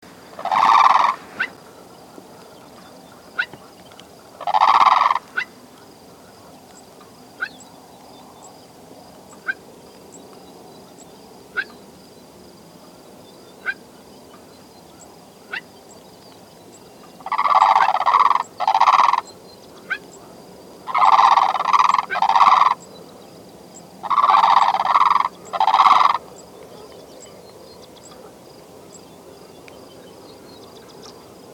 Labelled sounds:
Blue Crane (Grus paradisea)
- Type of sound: call
- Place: Benfontijn Gamereserve, Lejweleputswa, Free State, South Africa
- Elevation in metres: 1200
- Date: 2013-02-05